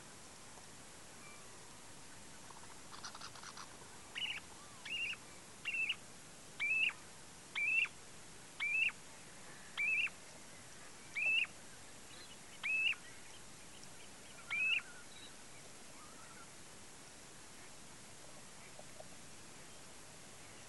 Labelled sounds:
Common Ringed Plover (Charadrius hiaticula)
- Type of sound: nocturnal flight call
- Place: Ballycotton, County Cork, Ireland
- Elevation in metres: 0
- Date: 2022-08-11 02:00